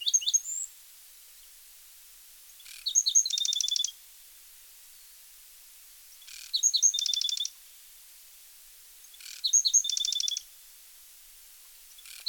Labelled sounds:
Black-throated Sparrow (Amphispiza bilineata)
- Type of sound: song